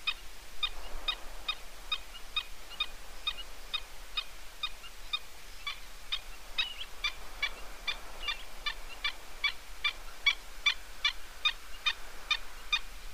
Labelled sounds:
Black-winged Stilt (Himantopus himantopus)
- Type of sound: call